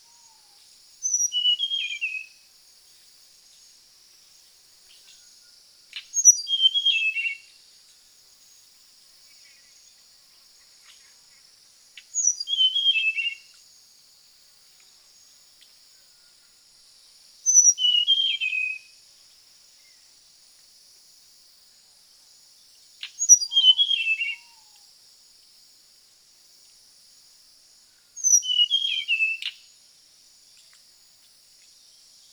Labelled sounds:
Banggai Jungle Flycatcher (Cyornis pelingensis)
- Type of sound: song